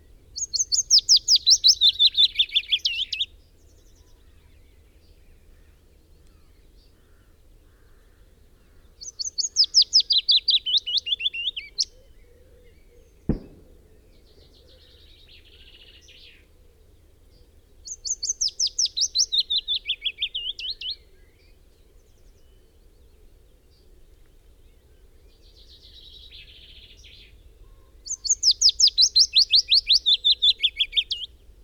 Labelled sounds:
Willow Warbler (Phylloscopus trochilus)
- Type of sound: song